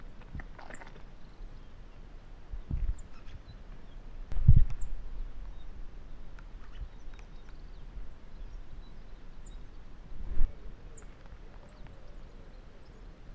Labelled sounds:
Rock Bunting (Emberiza cia)
- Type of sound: call
- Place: Al Haouz, Marrakech-Safi, Morocco
- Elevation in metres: 2600
- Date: 2019-03-28 14:00